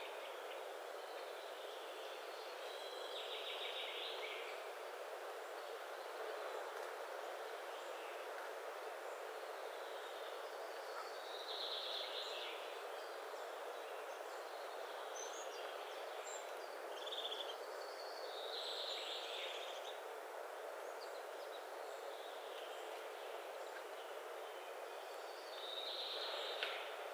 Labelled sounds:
European Crested Tit (Lophophanes cristatus)